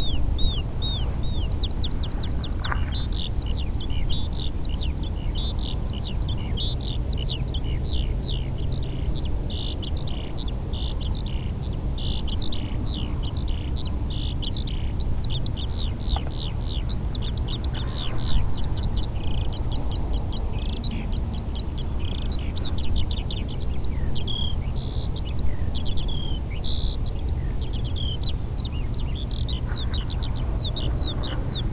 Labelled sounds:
Eurasian Skylark (Alauda arvensis)
- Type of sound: song